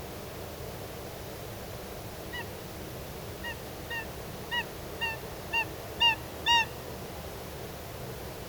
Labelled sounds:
Eurasian Coot (Fulica atra)
- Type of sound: nocturnal flight call
- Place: Marki, powiat wołomiński, mazowieckie, Poland
- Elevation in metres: 80
- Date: 2021-03-28 23:30